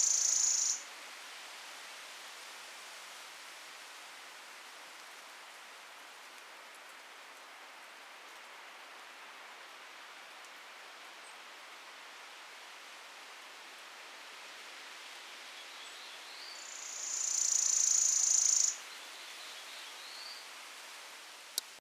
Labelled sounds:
Worm-eating Warbler (Helmitheros vermivorum)
- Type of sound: song